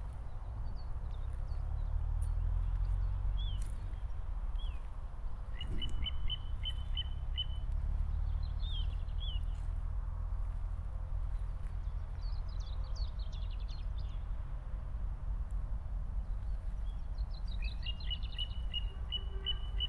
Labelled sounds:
Little Ringed Plover (Charadrius dubius)